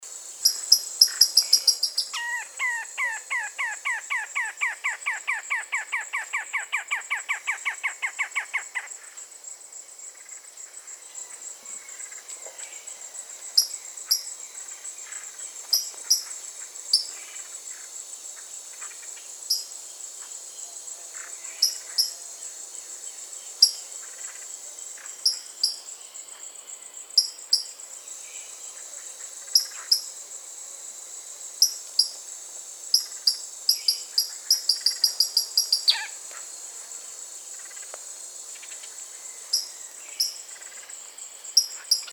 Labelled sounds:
Green Malkoha (Ceuthmochares australis)
- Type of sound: call, song
- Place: Arabuko-Sokoke Forest, Kenya
- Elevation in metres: 60
- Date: 2018-12-04 10:25